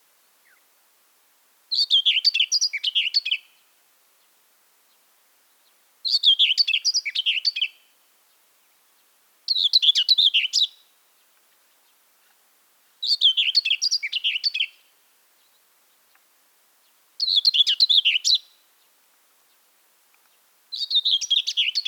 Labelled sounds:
Common Whitethroat (Curruca communis)
- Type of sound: song